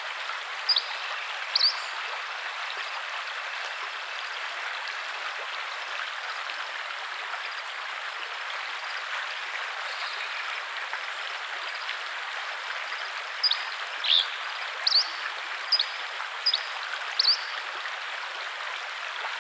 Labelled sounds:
American Dusky Flycatcher (Empidonax oberholseri)
- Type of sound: song